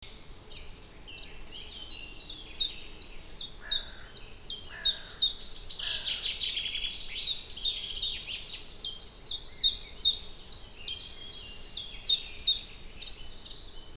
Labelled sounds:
Common Chiffchaff (Phylloscopus collybita)
- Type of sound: song
- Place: Piney, Aube, Champagne-Ardenne, France
- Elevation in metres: 160
- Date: 1991-07-07 16:30